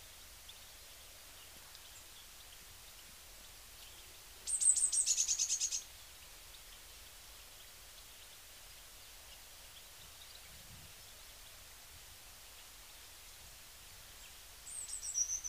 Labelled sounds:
Eurasian Blue Tit (Cyanistes caeruleus)